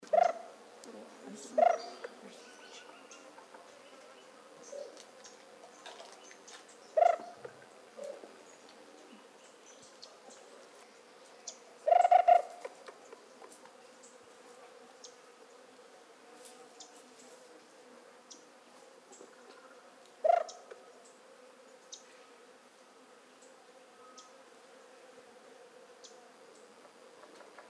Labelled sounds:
Russet-crowned Motmot (Momotus mexicanus)
- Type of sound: call
- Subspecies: vanrossemi
- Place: Arroyo La Aduana, Álamos, Sonora, Mexico
- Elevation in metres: 600
- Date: 2014-12-16 10:21
- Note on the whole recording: 2nd of two recordings of this individual (other is XC400977); two birds calling, one off mic; response to playback; many intervals shortened, of little scientific value